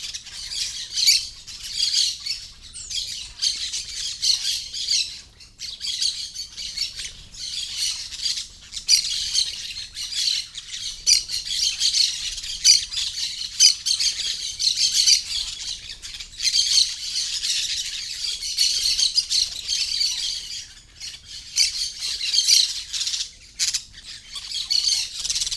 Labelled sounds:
Yellow-chevroned Parakeet (Brotogeris chiriri)
- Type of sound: song